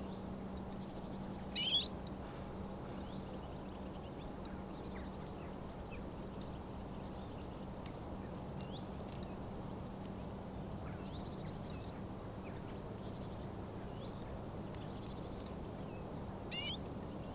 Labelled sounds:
Common Redpoll (Acanthis flammea)
- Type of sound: call